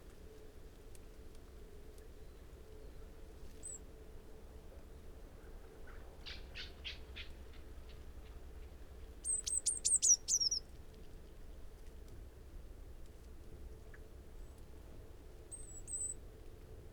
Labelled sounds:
Eurasian Blue Tit (Cyanistes caeruleus)
- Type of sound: call